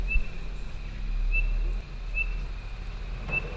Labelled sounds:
Ruaha Chat (Myrmecocichla collaris)
- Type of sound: call
- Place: Nyungwe NP, Rwanda
- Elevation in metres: 2100
- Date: 2014-09-04 15:00